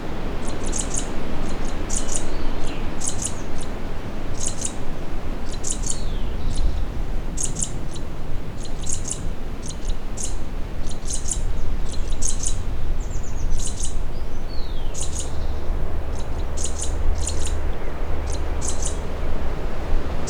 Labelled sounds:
Lesser Violetear (Colibri cyanotus)
- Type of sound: song